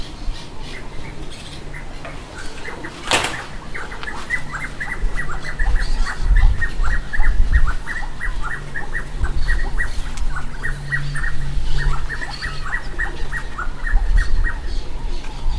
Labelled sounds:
Bicolored Wren (Campylorhynchus griseus)
- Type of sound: song
- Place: Aparta Hotel el Oasis, Taganga, Santa Marta, Magdalena, Colombia
- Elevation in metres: 70
- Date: 2017-01-07 16:00
- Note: A pair was detected on arid scrub near the ground. Recording distance was 10 meters